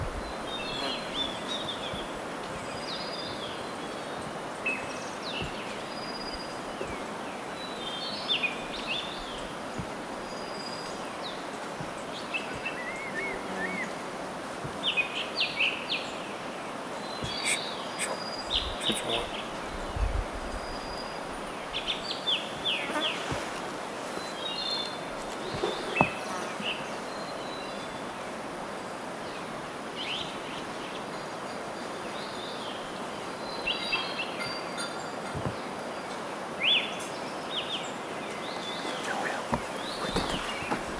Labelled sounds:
Island Thrush (Turdus poliocephalus)
- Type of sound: song
- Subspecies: niveiceps
- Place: Taiwan, Kaohsiung City
- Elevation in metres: 2300
- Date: 2021-04-15 09:33